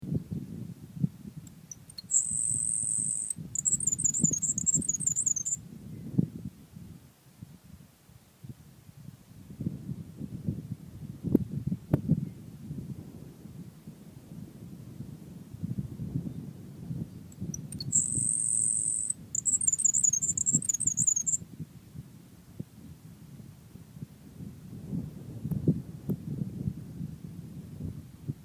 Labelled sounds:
Grasshopper Sparrow (Ammodramus savannarum)
- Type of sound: song
- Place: Imnaha, Wallowa County, Oregon, United States
- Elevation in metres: 1500
- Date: 2014-07-09 10:00